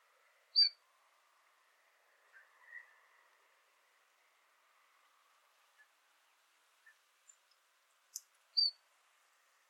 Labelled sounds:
Common Chiffchaff (Phylloscopus collybita)
- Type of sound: call
- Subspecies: tristis
- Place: Hjälstaviken, Sweden
- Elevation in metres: 0
- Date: 2021-10-17 12:30
- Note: same as XC680969